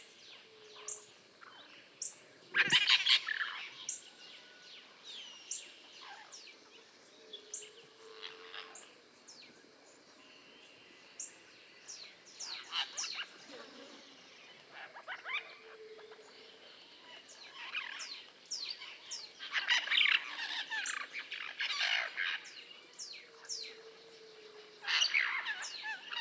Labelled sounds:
White-fronted Amazon (Amazona albifrons)
- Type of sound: call